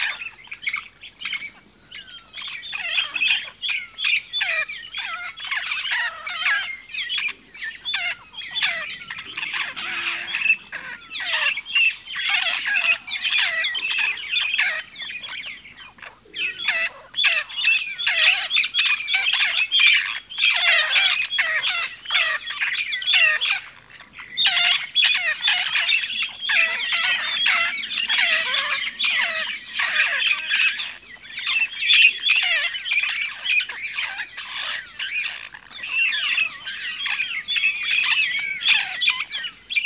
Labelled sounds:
Red-lored Amazon (Amazona autumnalis)
- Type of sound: call